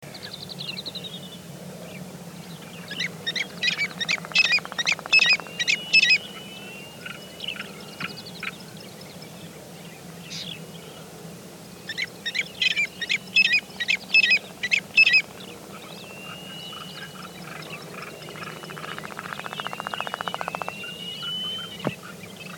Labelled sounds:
Orange River Francolin (Scleroptila gutturalis)
- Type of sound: song
- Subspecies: levalliantoides
- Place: Benfontijn Gamereserve, Lejweleputswa, Free State, South Africa
- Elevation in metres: 1200
- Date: 2013-01-31 06:00